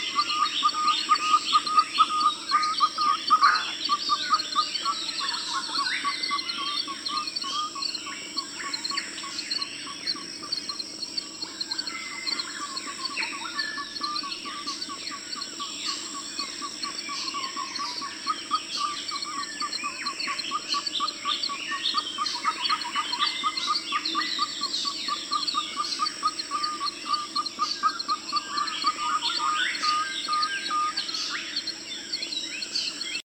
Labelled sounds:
Pale-vented Bush-hen (Amaurornis moluccana)
- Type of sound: call